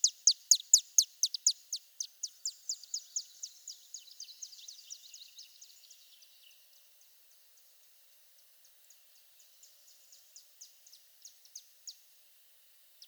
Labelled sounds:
Chimney Swift (Chaetura pelagica)
- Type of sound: flight call